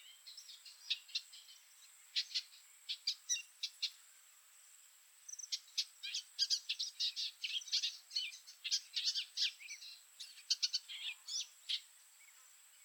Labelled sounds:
Western Olivaceous Warbler (Iduna opaca)
- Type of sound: song